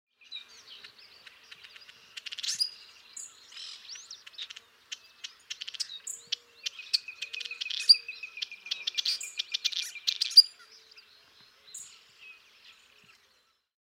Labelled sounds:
Dinelli's Doradito (Pseudocolopteryx dinelliana)